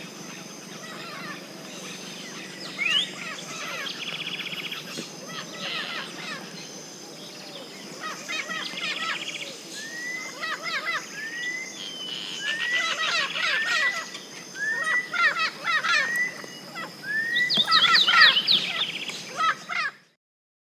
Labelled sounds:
Masked Yellowthroat (Geothlypis aequinoctialis)
- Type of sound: song